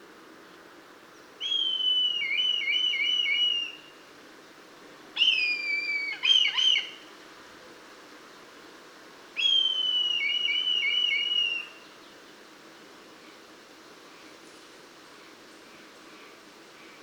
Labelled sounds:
Red Kite (Milvus milvus)
- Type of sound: begging call